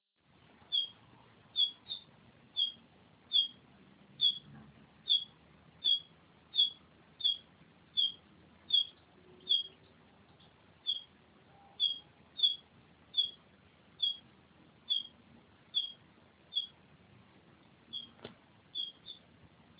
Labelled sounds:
Blue Rock Thrush (Monticola solitarius)
- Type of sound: call
- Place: Vic-la-Gardiole, Hérault, Occitanie, France
- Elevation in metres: 10
- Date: 2017-10-16 12:30